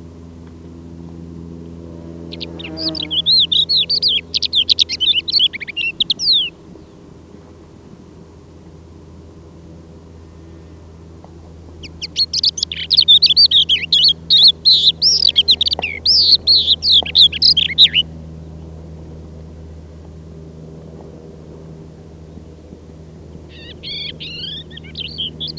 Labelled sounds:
Thekla's Lark (Galerida theklae)